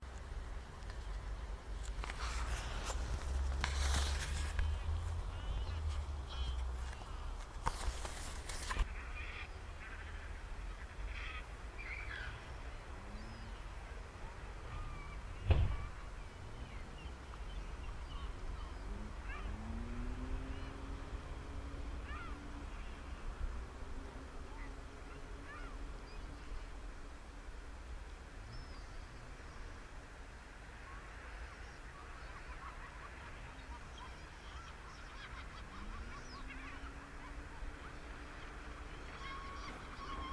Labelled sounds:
Caspian Gull (Larus cachinnans)
- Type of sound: call, flight call
- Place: Porąbka, Powiat bielski, Śląskie, Poland
- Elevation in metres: 300
- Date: 2021-12-28 11:40